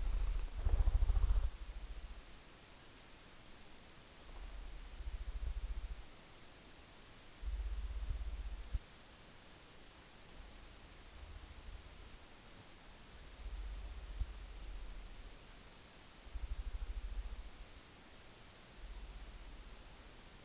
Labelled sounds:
Spruce Grouse (Canachites canadensis)
- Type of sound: wing flutter